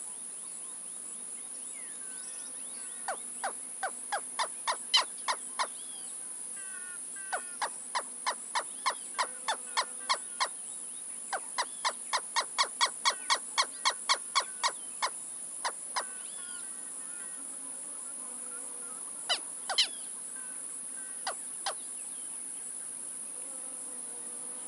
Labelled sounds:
Southern Lapwing (Vanellus chilensis)
- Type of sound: call